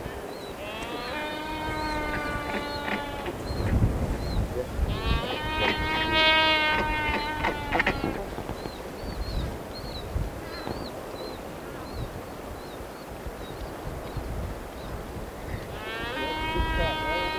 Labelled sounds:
Black-browed Albatross (Thalassarche melanophris)
- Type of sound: call